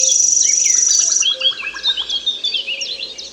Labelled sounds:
Common Cuckoo (Cuculus canorus)
- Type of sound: call, flight call, bubble call
- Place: Dampierre-en-Yvelines, Yvelines, Île-de-France, France
- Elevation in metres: 100
- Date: 2020-05-14 05:30